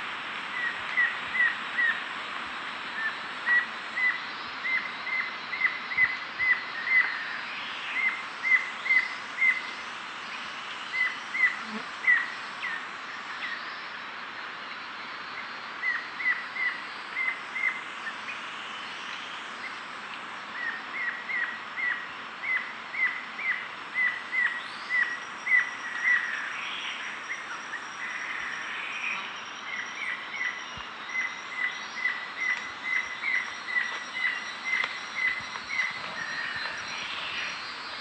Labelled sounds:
Cinereous Antshrike (Thamnomanes caesius)